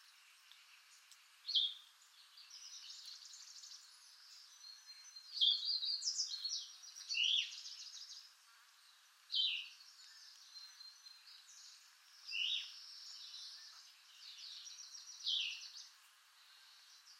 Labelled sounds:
Plumbeous Vireo (Vireo plumbeus)
- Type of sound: song